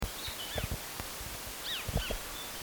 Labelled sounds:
Crested Treeswift (Hemiprocne coronata)
- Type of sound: call
- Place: Sighur Ghat road, Tamil Nadu, India
- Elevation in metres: 1500
- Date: 2010-01-22